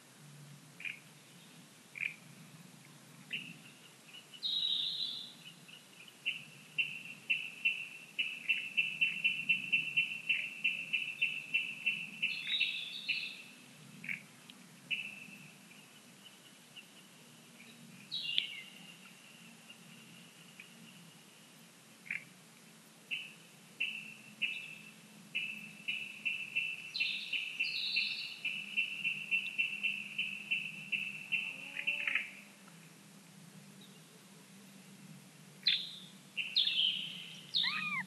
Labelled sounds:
Water Rail (Rallus aquaticus)
- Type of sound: song